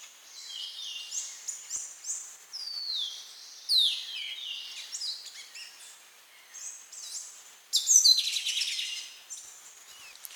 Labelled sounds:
Black-throated Shrike-Tanager (Lanio aurantius)